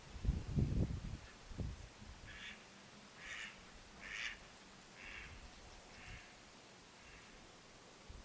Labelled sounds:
Mallard (Anas platyrhynchos)
- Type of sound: flight call, nocturnal flight call
- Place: Bidasoaldea (near Hondarribia), Gipuzkoa, Euskadi, Spain
- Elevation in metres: 10
- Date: 2021-04-17 23:30